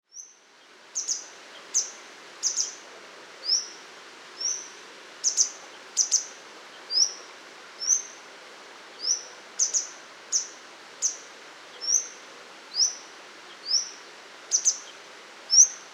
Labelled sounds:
Grey Wagtail (Motacilla cinerea)
- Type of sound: alarm call
- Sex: male
- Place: Västra Götaland, Sweden
- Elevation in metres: 160
- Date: 2019-07-18 05:03